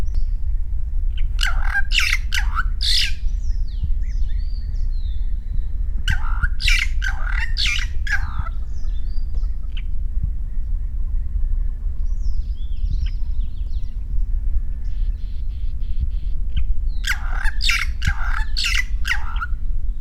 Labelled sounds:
Burchell's Starling (Lamprotornis australis)
- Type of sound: call
- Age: adult
- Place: Kruger Park (near Skukuza), Ehlanzeni, Mpumalanga, South Africa
- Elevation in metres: 280
- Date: 2024-03-26 08:00